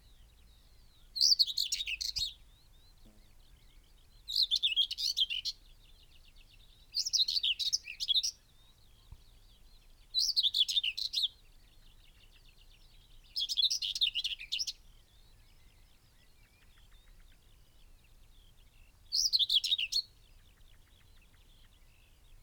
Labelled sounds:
Common Whitethroat (Curruca communis)
- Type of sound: song